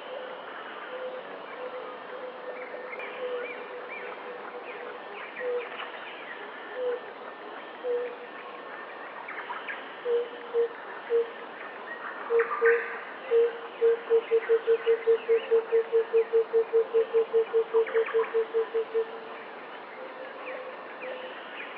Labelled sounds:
Tambourine Dove (Turtur tympanistria)
- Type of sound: song